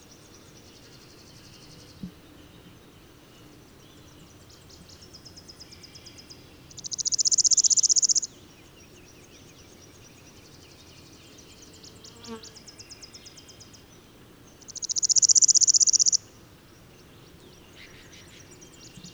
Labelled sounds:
Palm Warbler (Setophaga palmarum)
- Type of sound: song
- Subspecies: palmarum
- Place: Pipeline Mainline Road, Fort Nelson, British Columbia, Canada
- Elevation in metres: 300
- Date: 2014-06-17 08:47
- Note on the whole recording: Individual No 3 recorded here today, 1st recording of it; singing from a short-stature spruce bog in a bog